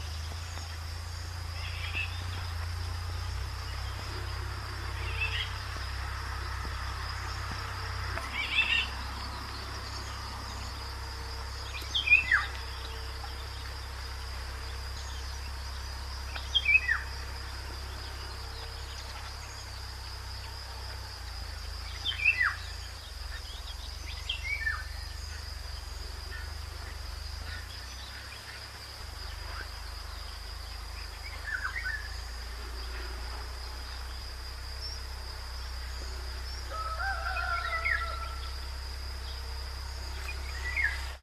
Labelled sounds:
Eurasian Golden Oriole (Oriolus oriolus)